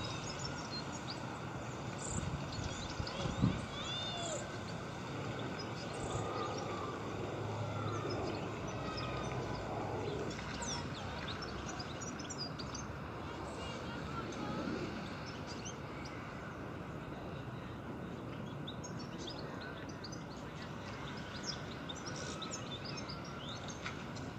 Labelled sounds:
European Goldfinch (Carduelis carduelis)
- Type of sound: song